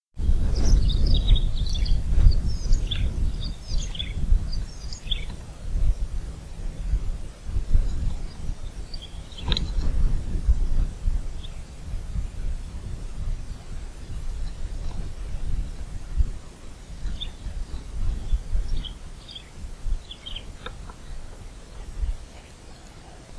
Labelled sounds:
Tawny-headed Swallow (Alopochelidon fucata)
- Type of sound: song
- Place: Nueve Hespérides-Departamento de Salto, Uruguay
- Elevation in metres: 20
- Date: 2017-08-13 17:00